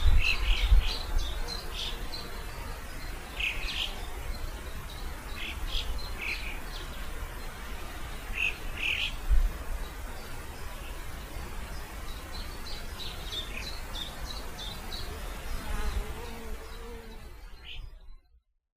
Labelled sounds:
Alpine Chough (Pyrrhocorax graculus)
- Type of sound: call